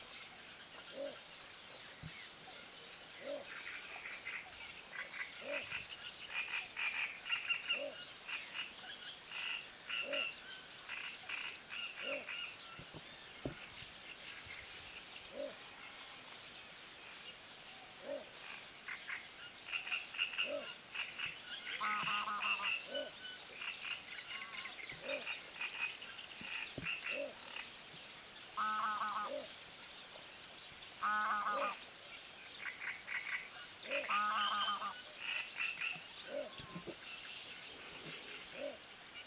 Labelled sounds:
Little Bittern (Ixobrychus minutus)
- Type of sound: song
- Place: Jurilovca, Jurilovca, Tulcea, Romania
- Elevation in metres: 0
- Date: 2023-07-03 08:40